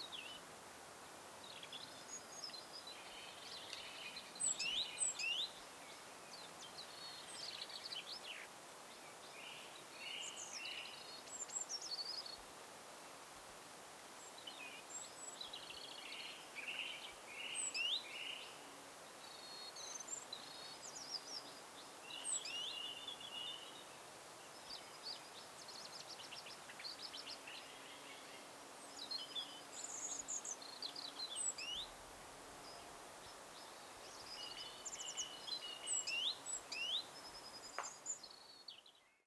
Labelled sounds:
Great Tit (Parus major)
- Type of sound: alarm call